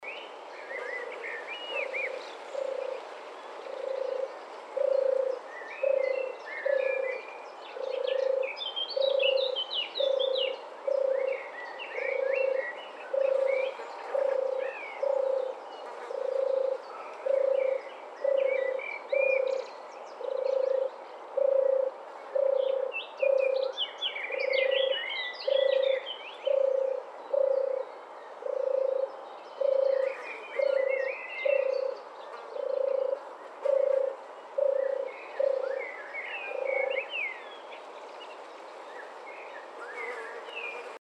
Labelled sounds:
European Turtle Dove (Streptopelia turtur)
- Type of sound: song
- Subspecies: turtur
- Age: adult
- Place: Knepp Estate, West Grinstead, West Sussex, England, United Kingdom
- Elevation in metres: 20
- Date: 2021-06-26 09:56